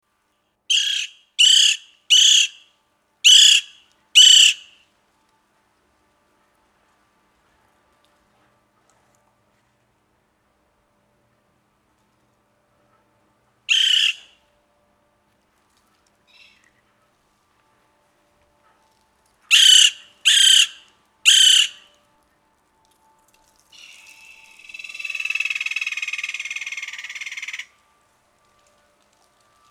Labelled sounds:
West Indian Woodpecker (Melanerpes superciliaris)
- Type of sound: call
- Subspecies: blakei
- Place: Marsh Harbour, Central Abaco, Bahamas
- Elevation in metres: 0
- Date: 2016-05-19 10:30
- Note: calls from a pair of birds moving low in dense palms by a resort. The female is making most of the calls in the cut, with a rattle from the male (partially off target) near the end